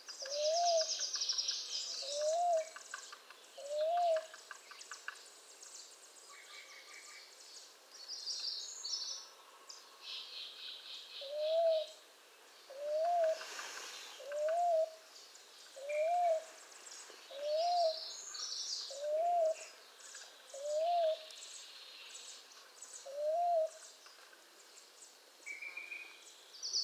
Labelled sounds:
Common Ground Dove (Columbina passerina)
- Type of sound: song